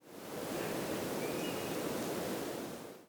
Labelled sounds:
Eurasian Stone-curlew (Burhinus oedicnemus)
- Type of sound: flight call, nocturnal flight call
- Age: adult
- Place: Luz de Tavira (near Luz (Luz de Tavira)), Tavira, Faro, Portugal
- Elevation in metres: 40
- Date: 2023-02-06 04:14